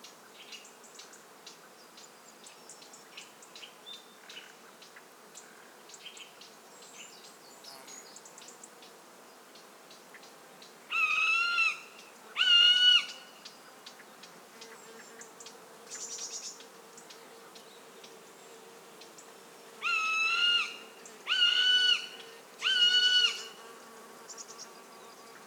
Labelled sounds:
Common Buzzard (Buteo buteo)
- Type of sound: begging call